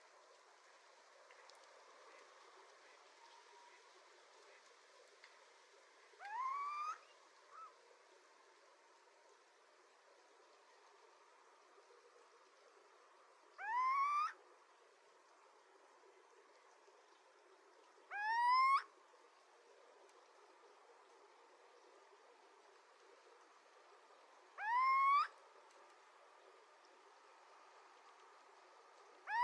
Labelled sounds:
Little Owl (Athene noctua)